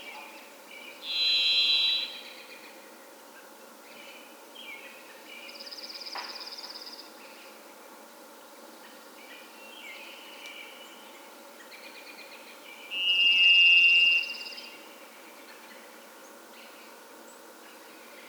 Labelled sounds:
Varied Thrush (Ixoreus naevius)
- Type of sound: song
- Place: Emerald Lake, Canada
- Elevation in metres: 1300
- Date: 2019-04-15 08:00